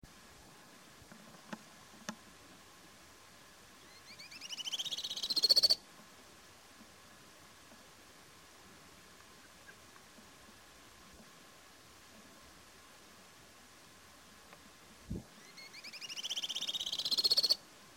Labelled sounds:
White-chinned Thistletail (Asthenes fuliginosa)
- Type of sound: song
- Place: Chingaza National Park, Colombia
- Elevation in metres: 3400
- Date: 2017-06-25 09:00